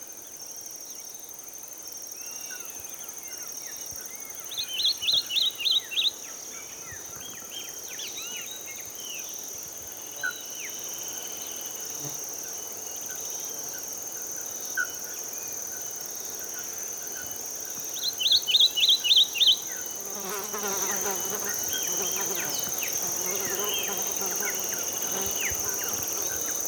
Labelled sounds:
Southern Yellowthroat (Geothlypis velata)
- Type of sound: song
- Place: Mbaraca, Tacuatí, San Pedro, Paraguay
- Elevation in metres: 150
- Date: 2014-09-14 08:00